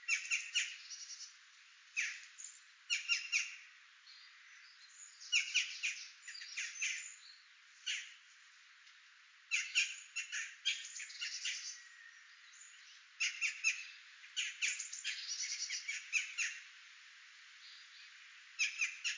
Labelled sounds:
Western Jackdaw (Coloeus monedula)